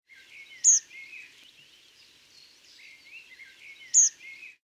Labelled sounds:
Tree Pipit (Anthus trivialis)
- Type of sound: flight call
- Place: Breskens, Zeeland, Netherlands
- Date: 2009-04-18 08:00